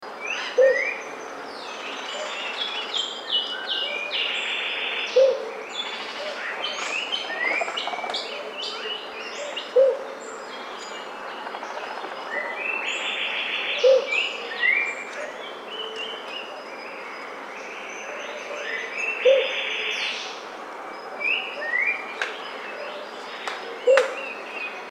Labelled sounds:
Russet-crowned Motmot (Momotus mexicanus)
- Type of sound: song
- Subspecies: mexicanus
- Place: Tecuitata (pueblo), San Blas, Nayarit, Mexico
- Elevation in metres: 240
- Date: 2015-04-09 08:32
- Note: Same bird in XC352704